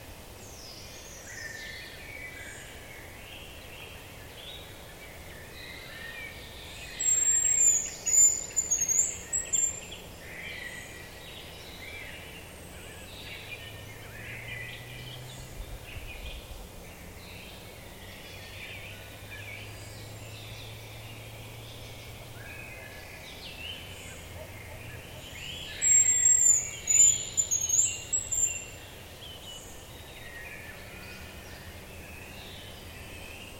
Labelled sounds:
Hazel Grouse (Tetrastes bonasia)
- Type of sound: song